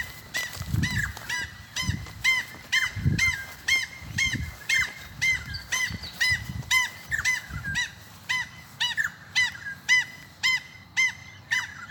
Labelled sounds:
Noisy Friarbird (Philemon corniculatus)
- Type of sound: call